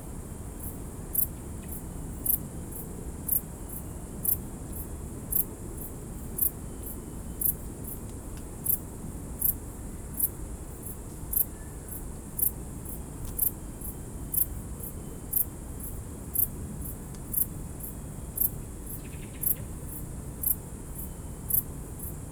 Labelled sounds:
Dark Bush-cricket (Pholidoptera griseoaptera)
- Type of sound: calling song